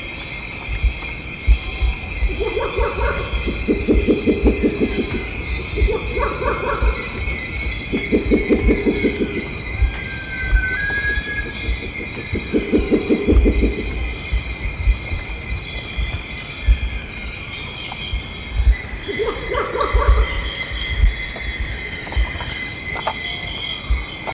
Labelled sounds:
Spectacled Owl (Pulsatrix perspicillata)